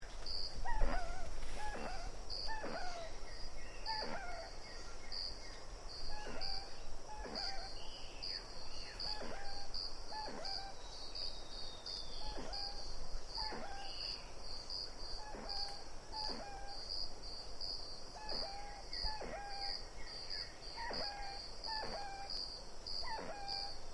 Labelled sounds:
Spix's Guan (Penelope jacquacu)
- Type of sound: alarm call, call
- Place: Manu Learning Center, Madre de Dios, Peru
- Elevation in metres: 500
- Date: 2011-06-05 06:45
- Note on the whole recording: along the Union trail in secondary forest undergrowth, not far from the clay lick and near the lake. was about 20m from my position. signal increases later into the recording